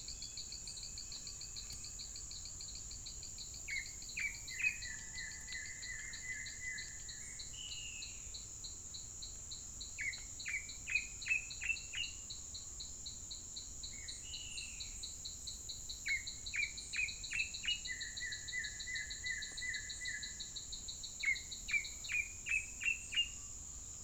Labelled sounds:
Black Antbird (Cercomacroides serva)
- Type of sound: song